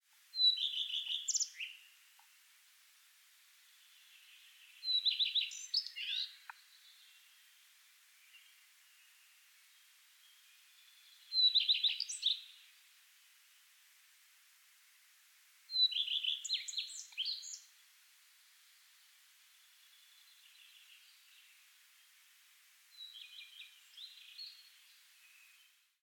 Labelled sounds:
Common Redstart (Phoenicurus phoenicurus)
- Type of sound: song
- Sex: male
- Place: Noteć Forest, Greater Poland Voivodeship, Poland
- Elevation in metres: 70
- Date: 2022-06-19 07:00
- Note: pine forest (not same as XC744107)